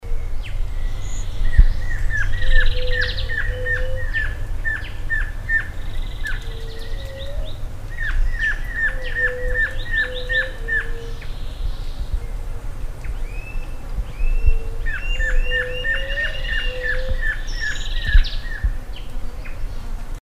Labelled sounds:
Black-crested Antshrike (Sakesphorus canadensis)
- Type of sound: call
- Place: Albania (Guajira), Colombia
- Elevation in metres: 400
- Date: 2005-06-15 08:00